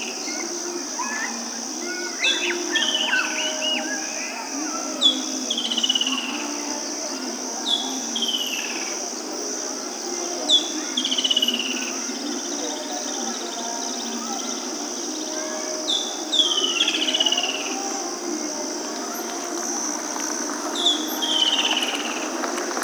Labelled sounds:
Woodland Kingfisher (Halcyon senegalensis)